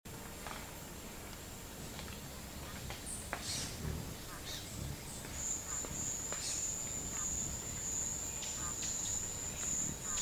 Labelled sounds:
Red-legged Honeycreeper (Cyanerpes cyaneus)
- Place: PNN Chiribiquete, cuñaré, Colombia
- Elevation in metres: 350
- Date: 2000-01-11